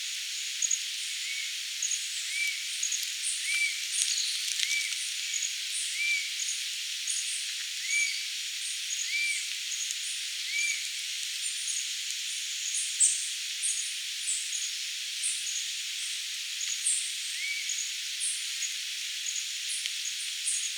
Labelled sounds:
Jamaican Pewee (Contopus pallidus)
- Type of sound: song
- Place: Ecclesdown Road, Portland Parish, Jamaica
- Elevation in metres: 140
- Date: 2018-07-13 12:20